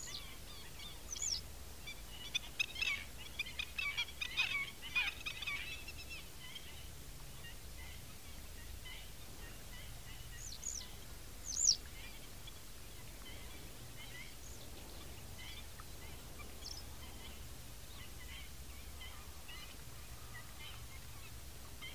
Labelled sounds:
Western Yellow Wagtail (Motacilla flava)
- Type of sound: song